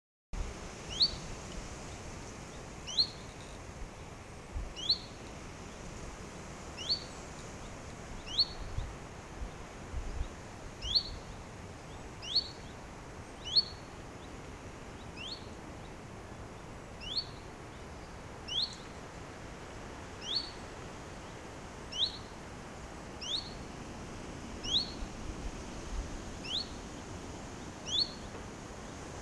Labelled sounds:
Common Chaffinch (Fringilla coelebs)
- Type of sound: call
- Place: Luccombe, Isle of Wight, England, United Kingdom
- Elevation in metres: 90
- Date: 2024-04-07 07:50